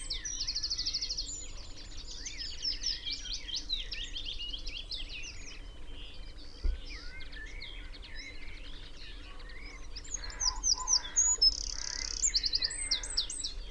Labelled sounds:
Eurasian Wren (Troglodytes troglodytes)
- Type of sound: song
- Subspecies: troglodytes
- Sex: male
- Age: adult
- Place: Ryedale District (near Helperthorpe), North Yorkshire, England, United Kingdom
- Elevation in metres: 80
- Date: 0020-04-19 05:00
- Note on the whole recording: Wren song ... xlr mics in SASS to Zoom H5 ... not filtered ... background noise ... SASS wedged in crook of tree ... taken from extended recording